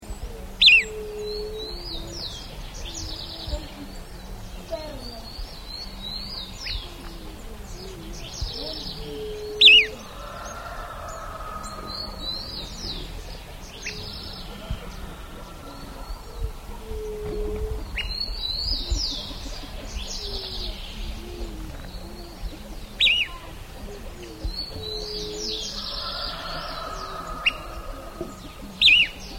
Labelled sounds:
Small-billed Elaenia (Elaenia parvirostris)
- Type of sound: call
- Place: Pampa Grande, Tariquia, Tarija, Bolivia
- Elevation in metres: 1050
- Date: 1992-10-06 7:45